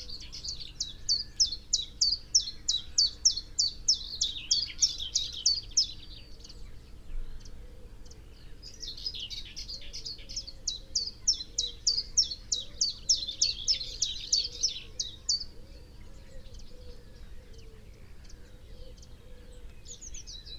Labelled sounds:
Common Whitethroat (Curruca communis)
- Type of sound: song